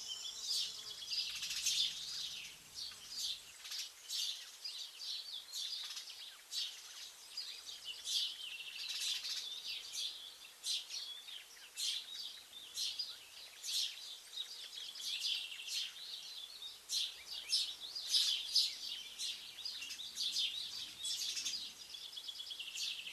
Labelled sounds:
House Sparrow (Passer domesticus)